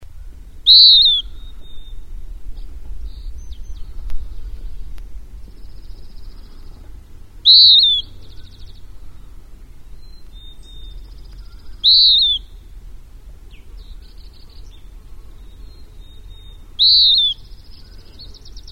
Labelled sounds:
Western Wood Pewee (Contopus sordidulus)
- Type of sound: call
- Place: Antelope Valley, Sierra County, California, United States
- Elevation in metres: 1500
- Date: 2000-06-13 08:49